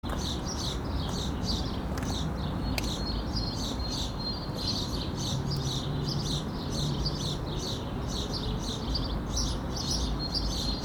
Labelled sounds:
House Sparrow (Passer domesticus)
- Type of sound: song
- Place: Cheboksary, Gorod Cheboksary, Chuvashia, Russian Federation
- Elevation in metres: 60
- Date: 2018-05-15 08:30